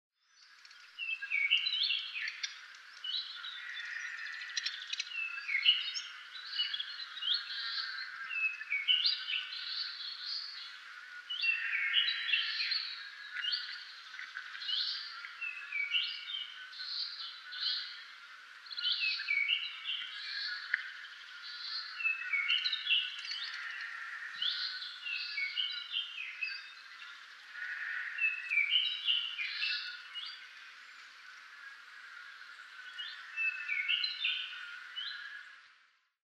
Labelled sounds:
Abyssinian Ground Thrush (Geokichla piaggiae)
- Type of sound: song
- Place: Harenna Forest, Ethiopia
- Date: 2015-12-12 9:00